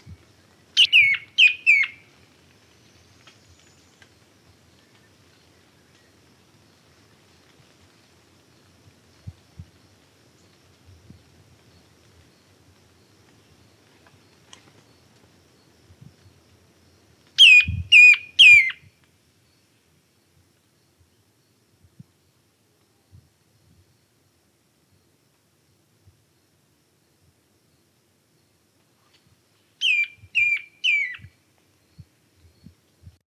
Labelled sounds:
Greenish Schiffornis (Schiffornis virescens)
- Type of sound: song